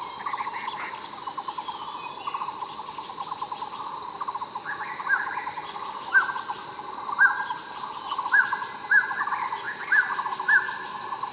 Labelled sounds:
Taiwan Partridge (Arborophila crudigularis)
- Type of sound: song